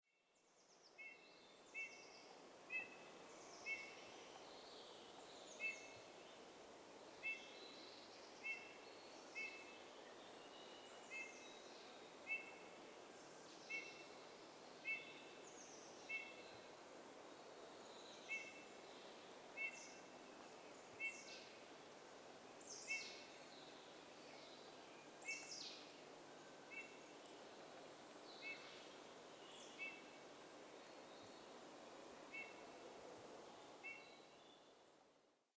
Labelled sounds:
Eurasian Bullfinch (Pyrrhula pyrrhula)
- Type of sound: song
- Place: Białowieża Forest (near Kamieniuki), Brest Region, Belarus
- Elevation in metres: 160
- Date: 2016-04-01 14:30